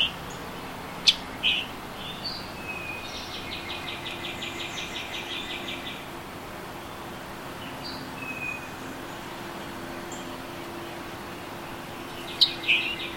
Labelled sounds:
Scarlet Tanager (Piranga olivacea)
- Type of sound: song